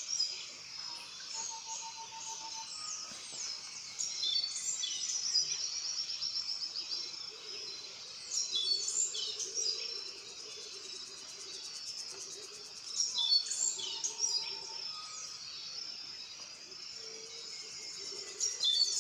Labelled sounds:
Orange-billed Nightingale-Thrush (Catharus aurantiirostris)
- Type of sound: song